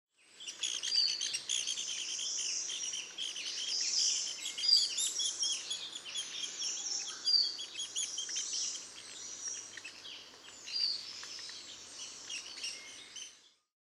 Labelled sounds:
Japanese Pygmy Woodpecker (Yungipicus kizuki)
- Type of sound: call
- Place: Tairo-Ike, Miyakejima, Japan
- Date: 2015-05-22 8:00